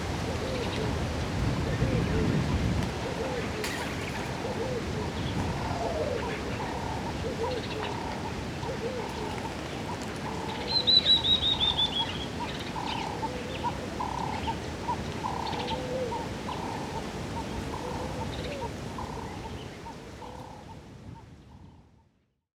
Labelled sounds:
Spectacled Weaver (Ploceus ocularis)
- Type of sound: song